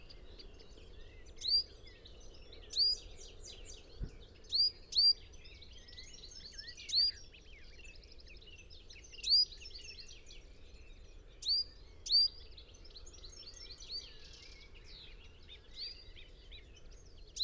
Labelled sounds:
Coal Tit (Periparus ater)
- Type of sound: call
- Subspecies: britannicus
- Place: Ryedale District, (near West Lutton), North Yorkshire, England, United Kingdom
- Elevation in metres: 100
- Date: 2019-05-01 07:38